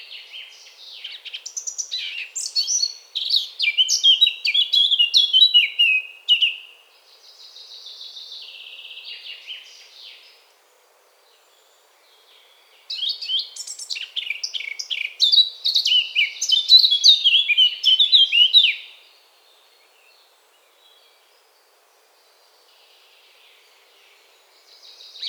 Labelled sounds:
Eurasian Blackcap (Sylvia atricapilla)
- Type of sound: song